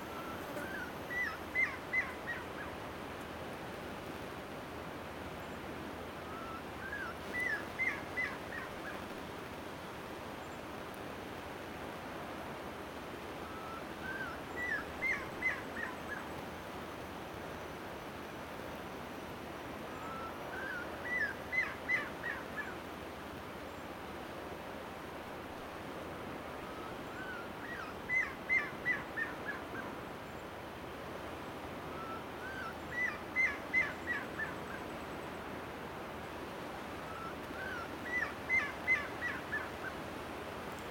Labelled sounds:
Stork-billed Kingfisher (Pelargopsis capensis)